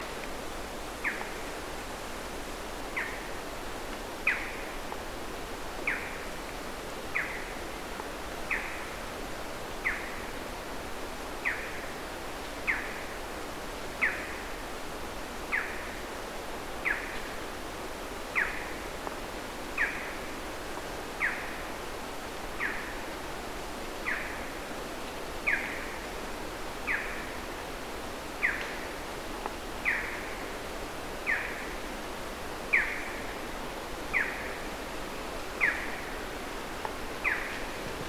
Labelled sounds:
Barred Forest Falcon (Micrastur ruficollis)
- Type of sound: song
- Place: Itatiaia National Park, Rio de Janeiro, Brazil
- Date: 2004-07-29 06:00
- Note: ID certainty 100%. (Archiv. tape 326 side A track 3 seq. C)